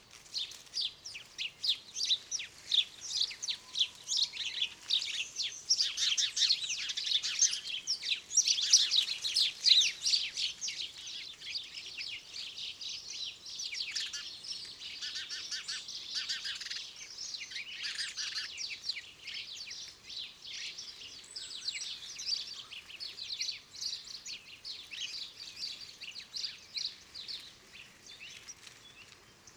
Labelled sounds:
House Sparrow (Passer domesticus)
- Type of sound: call, song
- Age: adult
- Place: Plélan-le-Grand, Ille-et-Vilaine, Bretagne, France
- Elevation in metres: 120
- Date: 2021-02-28 15:30